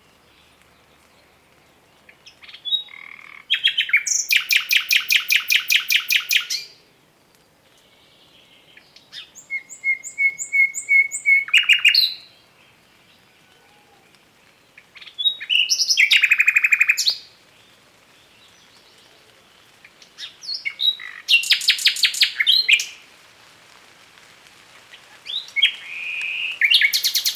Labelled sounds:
Common Nightingale (Luscinia megarhynchos)
- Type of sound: song